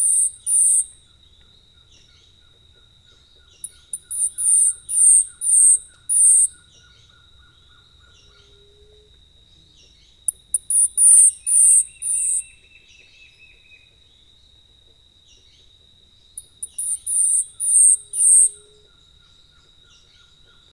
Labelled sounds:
Pectoral Sparrow (Arremon taciturnus)
- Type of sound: song